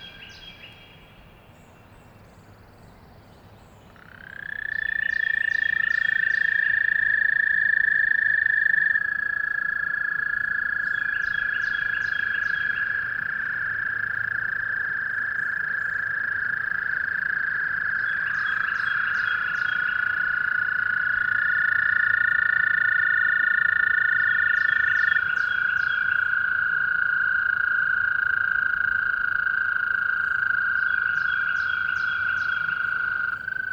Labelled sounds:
American Toad (Anaxyrus americanus)
- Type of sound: advertisement call
- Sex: male
- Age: adult
- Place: Lake Arrowhead, Page County, Virginia, United States
- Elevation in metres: 340
- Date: 2024-04-10 08:03